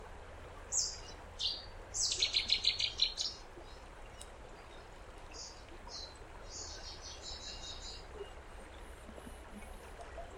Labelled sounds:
Cetti's Warbler (Cettia cetti)
- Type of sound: song
- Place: La Noguera (near Ivars de Noguera), Lérida, Cataluña, Spain
- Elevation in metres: 280
- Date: 2016-04-09 11:00